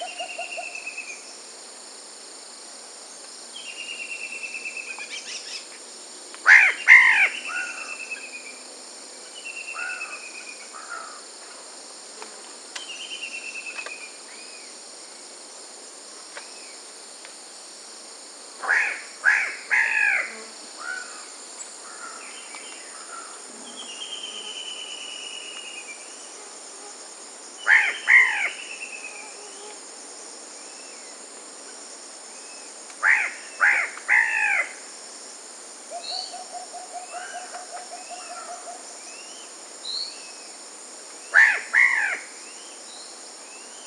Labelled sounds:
Small Crow (Corvus samarensis)
- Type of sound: call